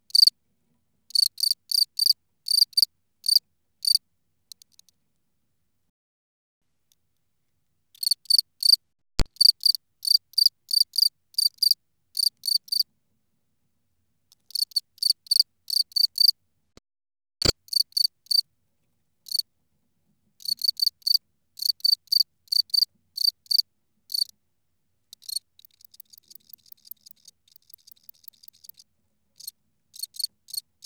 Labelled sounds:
Field Cricket (Gryllus campestris)
- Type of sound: courtship song